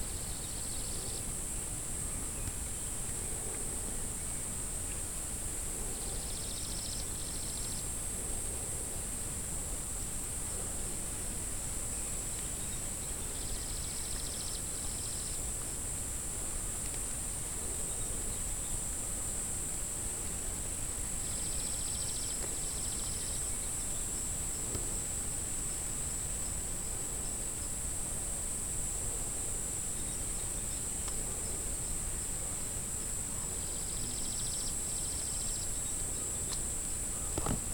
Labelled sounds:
Dorst's Cisticola (Cisticola guinea)
- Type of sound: song